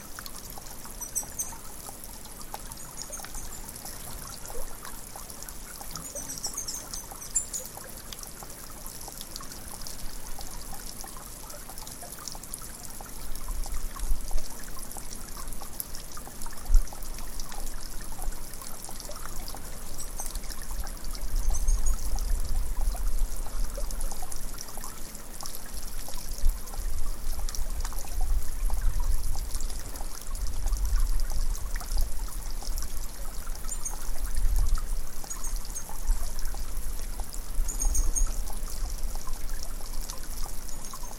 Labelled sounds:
Golden-backed Mountain Tanager (Cnemathraupis aureodorsalis)
- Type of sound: call
- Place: Ridge beyond Bosque Unchog, Huanuco, Huánuco Region, Peru
- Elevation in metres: 3900
- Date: 2013-06-24 14:30
- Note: in elfin forest by stream